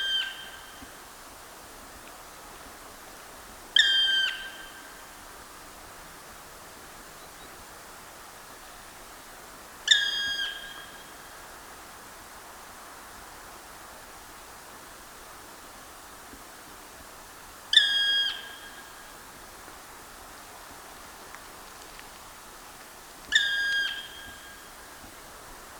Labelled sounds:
Black Woodpecker (Dryocopus martius)